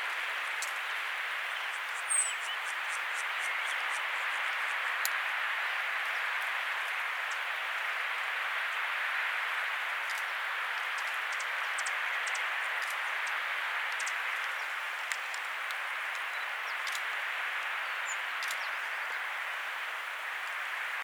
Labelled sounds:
Great Inca Finch (Incaspiza pulchra)
- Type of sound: call